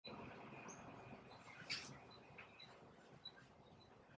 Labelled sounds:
Great Spotted Woodpecker (Dendrocopos major)
- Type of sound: song
- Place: Gudo, Bellinzona, Ticino, Switzerland
- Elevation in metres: 200
- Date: 2017-07-07 10:00